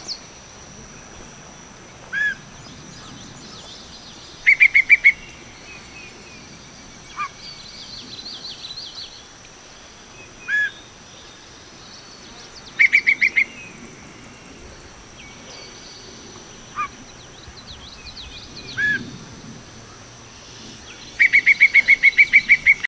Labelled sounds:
Yellow-breasted Chat (Icteria virens)
- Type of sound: song